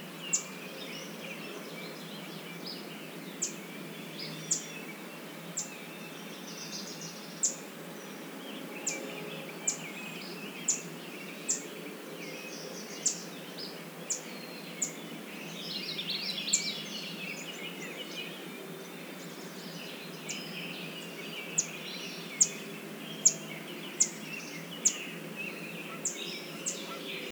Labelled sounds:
American Redstart (Setophaga ruticilla)
- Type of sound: call